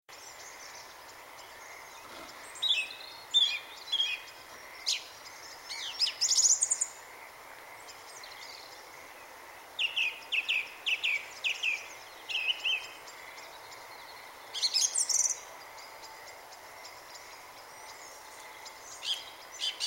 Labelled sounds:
Song Thrush (Turdus philomelos)
- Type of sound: song
- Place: La Teste-de-Buch, Gironde, Aquitaine, France
- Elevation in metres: 0